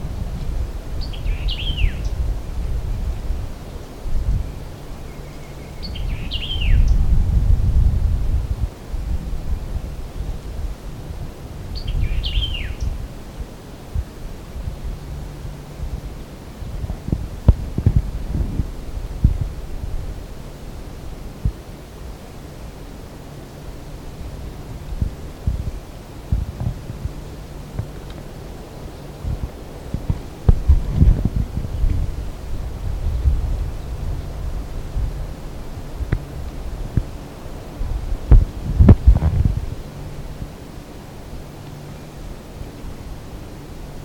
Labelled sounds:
White-eyed Vireo (Vireo griseus)
- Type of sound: song